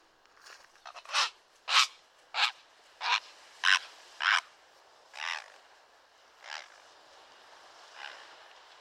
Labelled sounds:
Great Blue Heron (Ardea herodias)
- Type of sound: alarm call, flight call
- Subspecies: wardi
- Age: adult
- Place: Cerca de Maviri, Ahome, Sinaloa, Mexico
- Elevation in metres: 0
- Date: 2020-07-03 08:30